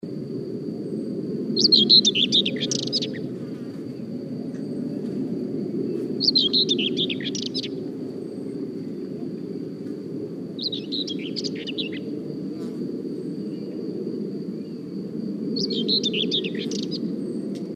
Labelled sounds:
Common Whitethroat (Curruca communis)
- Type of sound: song
- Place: Mezzanego, Città Metropolitana di Genova, Liguria, Italy
- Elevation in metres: 750
- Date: 2019-05-25 13:30